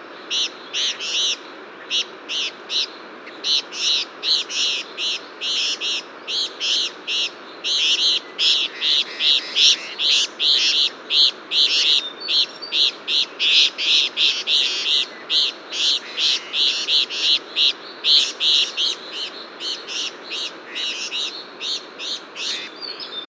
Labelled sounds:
Steere's Liocichla (Liocichla steerii)